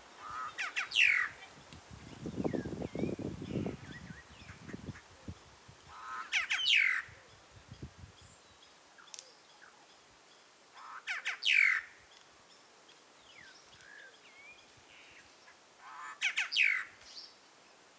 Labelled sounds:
Rüppell's Starling (Lamprotornis purpuroptera)
- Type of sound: song